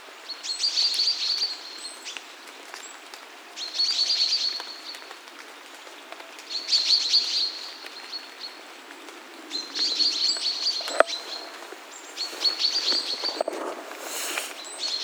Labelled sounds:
Common Chaffinch (Fringilla coelebs)
- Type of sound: alarm call